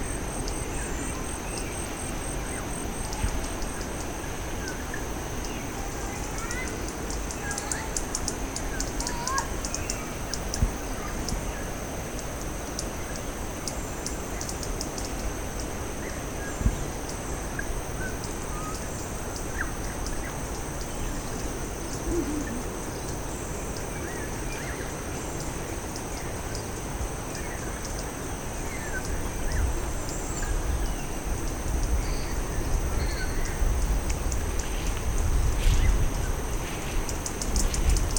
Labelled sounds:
Midget Flowerpecker (Dicaeum aeneum)
- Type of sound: call, song
- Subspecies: aeneum
- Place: Tavu, Torokina, Autonomous Region of Bougainville, Papua New Guinea
- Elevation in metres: 700
- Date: 2014-02-26 07:00